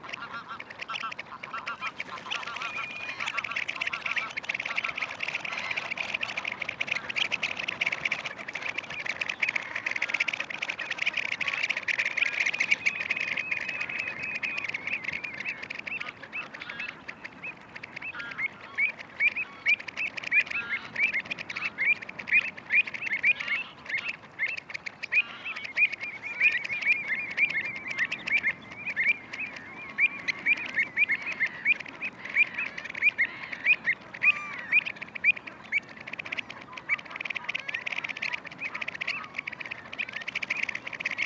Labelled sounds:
Pied Avocet (Recurvirostra avosetta)
- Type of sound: arguing over territory
- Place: Cley next the sea, Holt Norfolk, United Kingdom
- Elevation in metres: 0
- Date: 2016-04-19 07:30
- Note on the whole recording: Recording not modified Marsh pools Adults arguing over territory and pairings. Good weather and very still, just after dawn